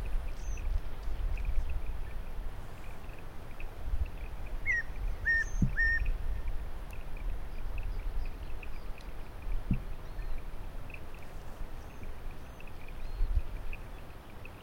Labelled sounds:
Tawny Antpitta (Grallaria quitensis)
- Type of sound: song